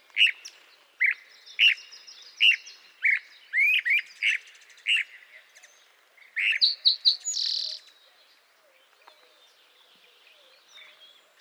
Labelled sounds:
Spotted Towhee (Pipilo maculatus)
- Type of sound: song